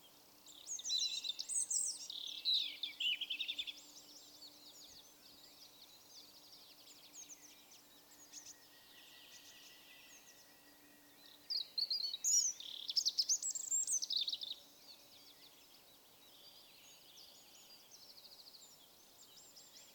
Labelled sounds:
European Robin (Erithacus rubecula)
- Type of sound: song